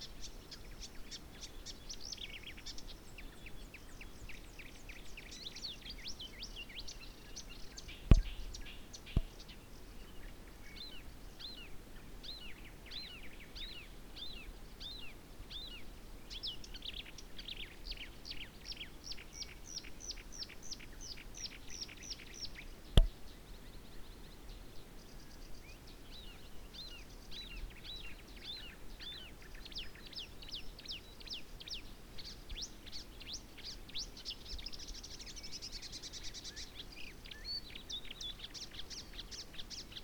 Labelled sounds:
Marsh Warbler (Acrocephalus palustris)
- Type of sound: song